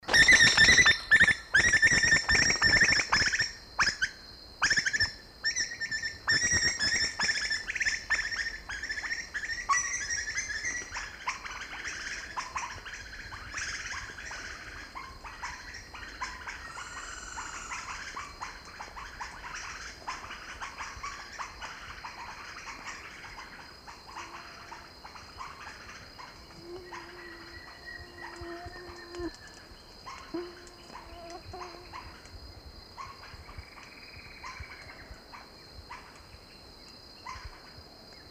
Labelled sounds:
Spot-winged Wood Quail (Odontophorus capueira)
- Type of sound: alarm call
- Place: Jejui-mi, RN Bosque Mbaracayú, Canindeyú, Paraguay
- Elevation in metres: 200
- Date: 1996-05-02 06:50
- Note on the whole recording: Alarm-calls of some 10-12 individuals given while scaping when I arrived next to them whitout realizing their presence. They where some 3 m from me and fled away running / or whith short flights. A few of them made wierd movements of their wings as perhaps pretending to be injured. Tall forest relatively cleen undergrowth